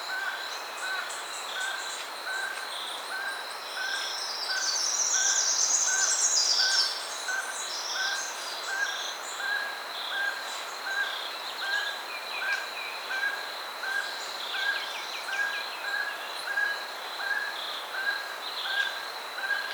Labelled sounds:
Crimson-rumped Toucanet (Aulacorhynchus haematopygus)
- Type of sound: song